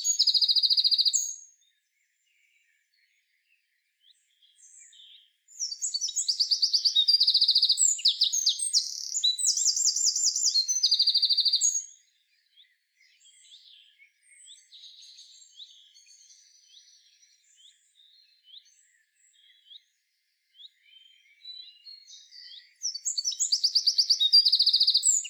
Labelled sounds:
Eurasian Wren (Troglodytes troglodytes)
- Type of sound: song